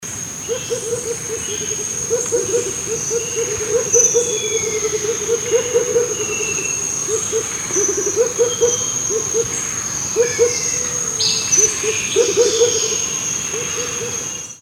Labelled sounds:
Rufous Motmot (Baryphthengus martii)
- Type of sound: duet
- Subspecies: semirufus
- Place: Los Ríos: 'Río Palenque Science Center', Ecuador
- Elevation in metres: 300
- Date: 1992-09-18 7:00